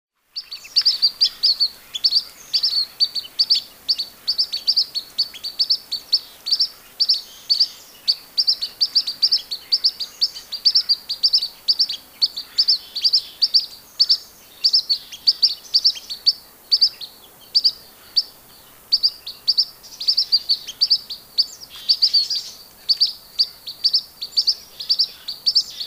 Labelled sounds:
Pygmy Nuthatch (Sitta pygmaea)
- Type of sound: call
- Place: Mount Laguna, Agua Dulce Creek, San Diego County, California, United States
- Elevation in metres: 1700
- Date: 2018-11-18 07:48